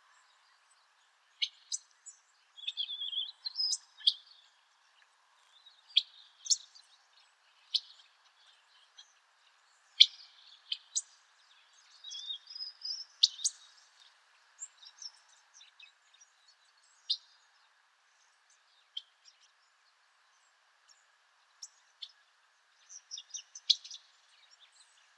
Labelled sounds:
Dickcissel (Spiza americana)
- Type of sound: call